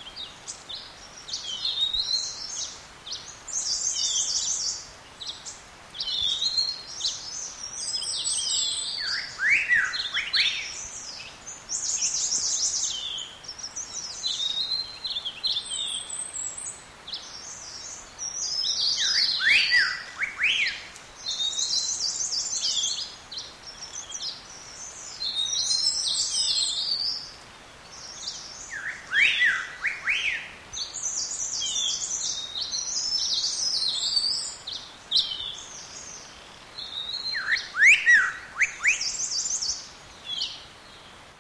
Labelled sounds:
Striated Laughingthrush (Grammatoptila striata)
- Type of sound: song